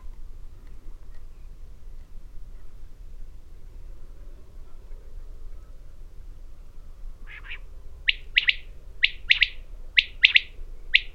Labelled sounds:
Common Quail (Coturnix coturnix)
- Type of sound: call